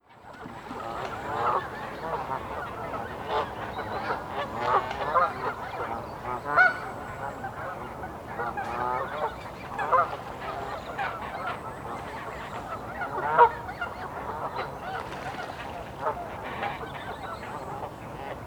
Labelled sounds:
Canada Goose (Branta canadensis)
- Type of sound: call
- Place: Combe Country park, Coventry, West Midlands, England, United Kingdom
- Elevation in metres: 80
- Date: 2020-10-15 15:36